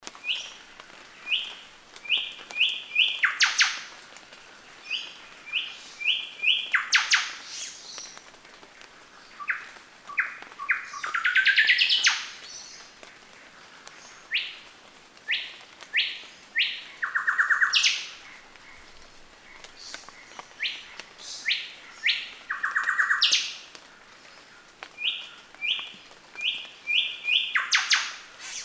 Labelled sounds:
Oriole Whistler (Pachycephala orioloides)
- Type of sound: song
- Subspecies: centralis
- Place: Camp Professor, Kolombangara New Georgia Group, Western Province, Solomon Islands
- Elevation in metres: 1100
- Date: 2015-09-06 06:35